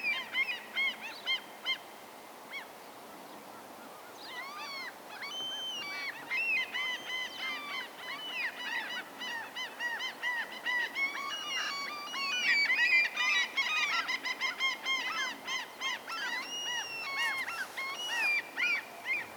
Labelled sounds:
Common Gull (Larus canus)
- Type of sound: call